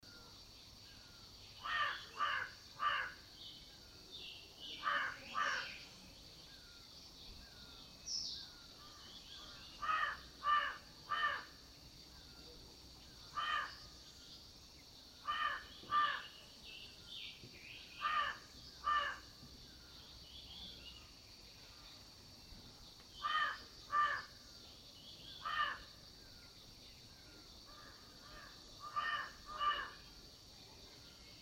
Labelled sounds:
Large-billed Crow (Corvus macrorhynchos)
- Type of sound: call
- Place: 20th Mile, Pedong, West Bengal, India
- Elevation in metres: 1700
- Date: 2017-06-29 07:39